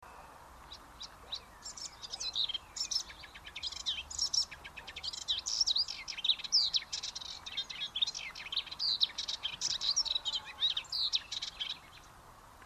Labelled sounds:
Melodious Warbler (Hippolais polyglotta)
- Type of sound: song
- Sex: male
- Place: Sítio de Cabanas, São Vicente, Braga, Braga, Portugal
- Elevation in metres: 150
- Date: 2020-05-14 12:12